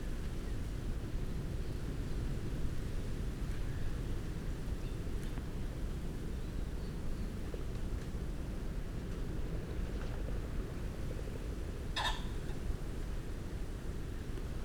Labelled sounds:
Common Pheasant (Phasianus colchicus)
- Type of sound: call